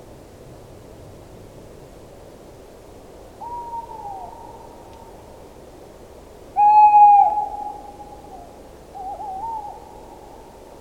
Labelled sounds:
Tawny Owl (Strix aluco)